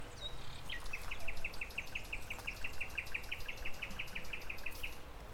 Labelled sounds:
Common Nightingale (Luscinia megarhynchos)
- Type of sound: song
- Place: Baix Camp (near Cambrils), Tarragona, Catalunya, Spain
- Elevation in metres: 0
- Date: 2020-06-07 10:30